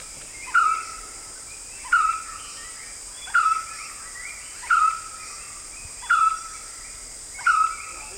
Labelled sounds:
Yellow-fronted Barbet (Psilopogon flavifrons)
- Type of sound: song
- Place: Sinharaja Research Center, Sabaragamuwa Province, Sri Lanka
- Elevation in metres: 480
- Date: 2016-12-03 11:00